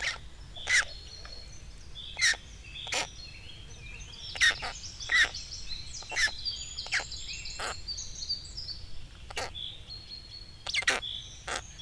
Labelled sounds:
Black Stork (Ciconia nigra)